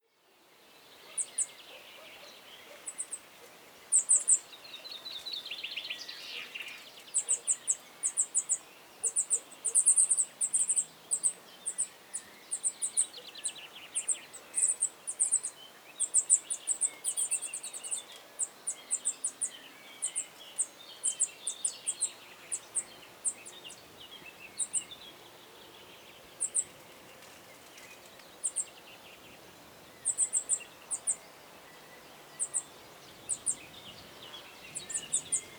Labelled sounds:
Goldcrest (Regulus regulus)
- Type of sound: begging call, call
- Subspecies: azoricus
- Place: Azores, Portugal
- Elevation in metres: 550
- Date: 2015-07-05 11:00
- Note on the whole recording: Family group. High-pass filter (500Hz, 6dB)